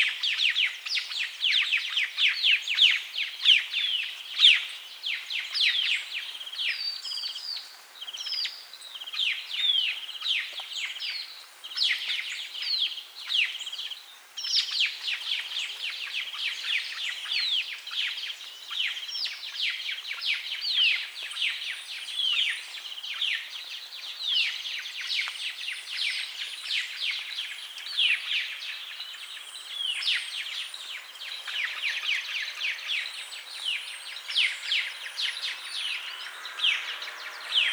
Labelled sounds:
White-capped Tanager (Sericossypha albocristata)
- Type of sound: call